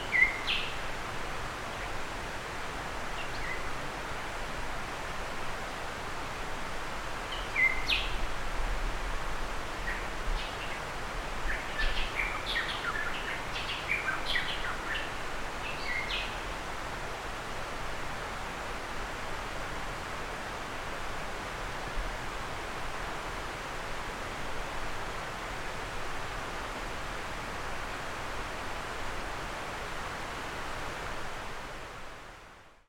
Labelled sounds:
Tahiti Monarch (Pomarea nigra)
- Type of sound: song